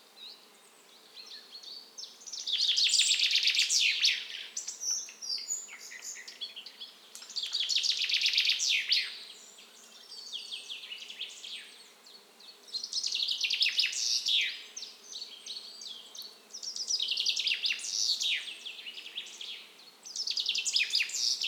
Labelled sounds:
Common Chaffinch (Fringilla coelebs)
- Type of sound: song